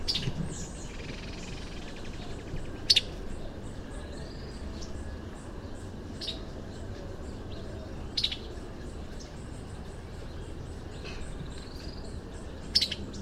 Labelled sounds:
Summer Tanager (Piranga rubra)
- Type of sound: call
- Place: San Pablo Etla, Oaxaca, Mexico
- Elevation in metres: 1700
- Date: 2016-11-04 08:30